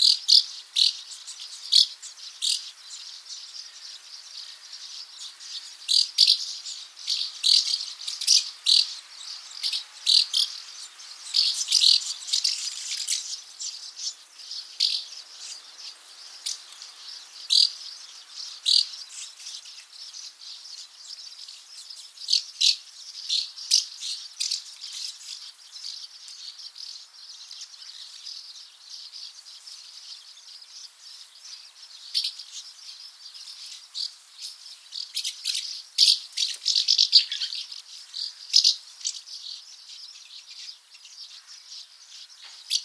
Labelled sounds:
Common House Martin (Delichon urbicum)